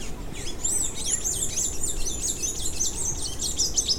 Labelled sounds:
Blue-grey Tanager (Thraupis episcopus)
- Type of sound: song
- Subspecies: cana
- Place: Anapoima, Cundinamarca, Colombia
- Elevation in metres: 700
- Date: 2017-11-12 08:06